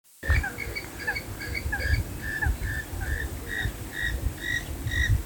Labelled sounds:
Western Swamphen (Porphyrio porphyrio)
- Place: Arrondissement de Bourg-en-Bresse (near Polliat), Ain, Auvergne-Rhône-Alpes, France
- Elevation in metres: 220
- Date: 2021-08-22 20:00